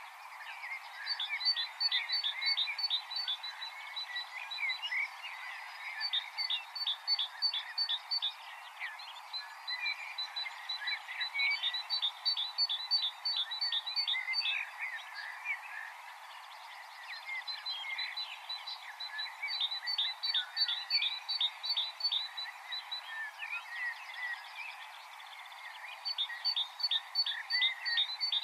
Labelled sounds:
Great Tit (Parus major)
- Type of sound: song